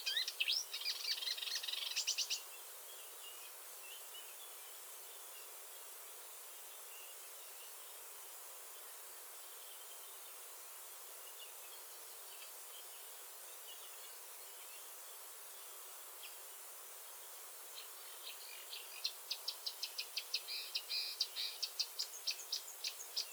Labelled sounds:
Marsh Warbler (Acrocephalus palustris)